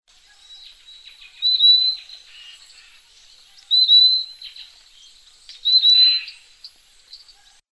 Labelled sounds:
Trinidad Euphonia (Euphonia trinitatis)
- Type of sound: call
- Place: San Pablo marsh, Carabobo, Venezuela
- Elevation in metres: 0
- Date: 1996-11-10 09:00
- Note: ID certainty 100%. (Archiv. tape 47 side A track 17 seq. A)